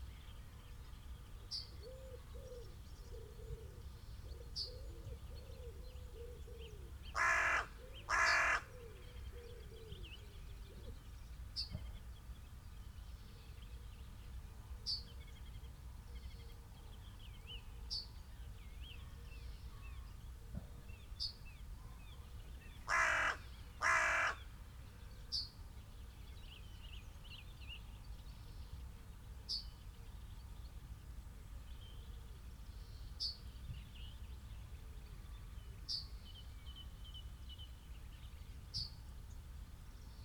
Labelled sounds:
Carrion Crow (Corvus corone)
- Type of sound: call